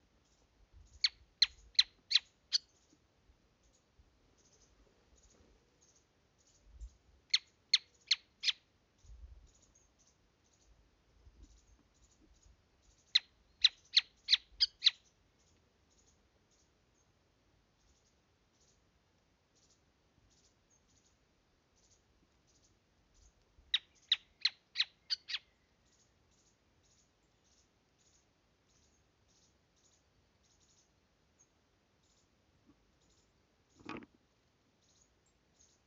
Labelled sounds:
Canebrake Groundcreeper (Clibanornis dendrocolaptoides)
- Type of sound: call, song
- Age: adult
- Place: Parque Nacional de São Joaquim, Urubici, Santa Catarina, Brazil
- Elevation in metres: 1200
- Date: 2021-10-17 06:14
- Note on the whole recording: Parabolic System GM01 - Mic Boya BY-M1